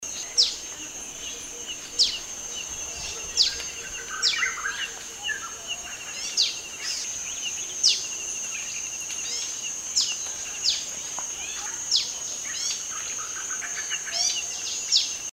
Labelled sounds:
Copper Sunbird (Cinnyris cupreus)
- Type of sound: call
- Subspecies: cupreus
- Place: Mankon Sacred Forest, Mankon, Cameroon
- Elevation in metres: 1300
- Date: 2012-04-03